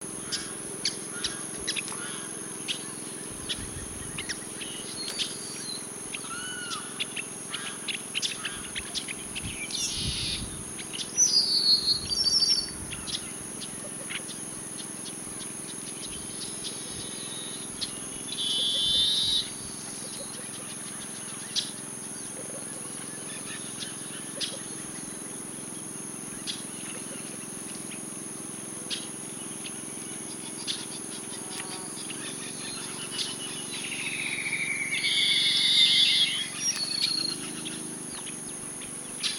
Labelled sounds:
Yellow-hooded Blackbird (Chrysomus icterocephalus)
- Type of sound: call, song
- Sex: female, male
- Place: Uarini, State of Amazonas, Brazil
- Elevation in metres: 40
- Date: 2018-04-04 08:00